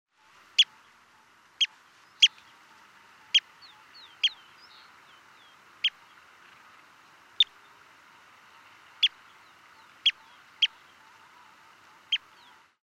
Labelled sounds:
Cordilleran Canastero (Asthenes modesta)
- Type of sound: call
- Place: Embalse El Yeso, Región Metropolitana, Chile
- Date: 2018-11-30 11:00